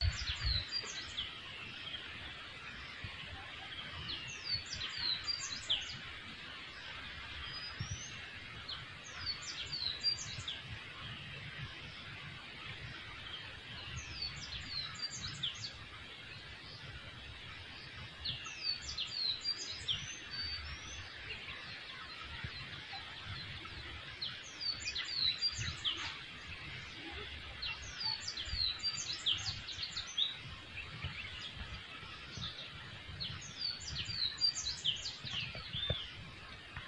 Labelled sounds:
Southern Citril (Crithagra hyposticta)
- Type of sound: call, song
- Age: adult
- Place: Mandegee farm, oloitoktok, Kenya
- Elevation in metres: 1500
- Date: 2020-11-14 17:15
- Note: two birds responding to each other using two different call types